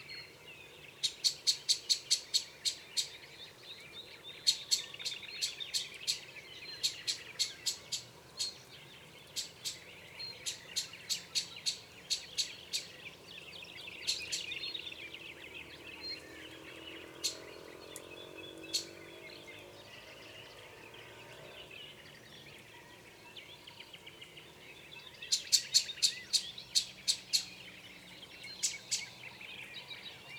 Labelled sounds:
Common Blackbird (Turdus merula)
- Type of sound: evening alarm